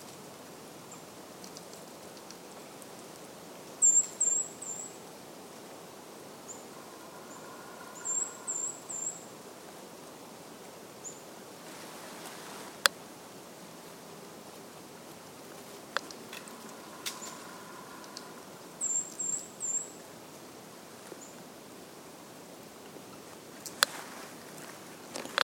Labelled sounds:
Brown Creeper (Certhia americana)
- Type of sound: call